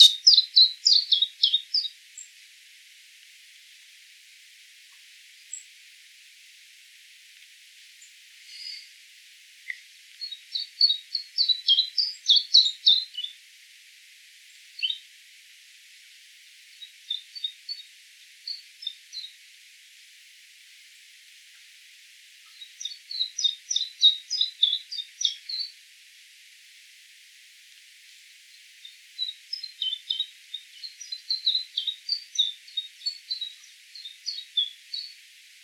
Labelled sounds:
Common Chiffchaff (Phylloscopus collybita)
- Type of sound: subsong
- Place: Strängnäs Municipality, Södermanland County, Sweden
- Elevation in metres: 10
- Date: 2022-09-25 11:30